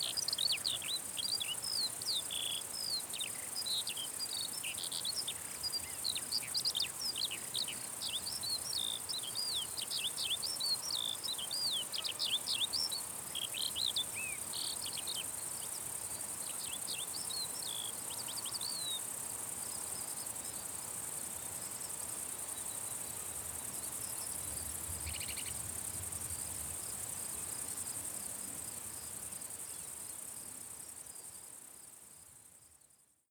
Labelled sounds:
Eurasian Skylark (Alauda arvensis)
- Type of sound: song